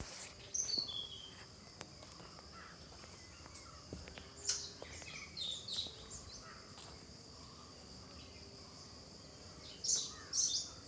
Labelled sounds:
Blue-throated Blue Flycatcher (Cyornis rubeculoides)
- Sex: female, male
- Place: Kumily, Idukki, Kerala, India
- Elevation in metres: 1000
- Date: 2016-03-19 17:30
- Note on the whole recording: Moist deciduous type forest